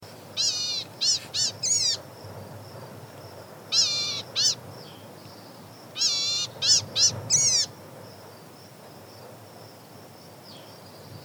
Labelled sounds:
Blue-grey Gnatcatcher (Polioptila caerulea)
- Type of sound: call
- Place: FR375, Manti-La Sal National Forest (near Paradox), Montrose County, Colorado, United States
- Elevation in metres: 2200
- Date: 2014-05-19 17:18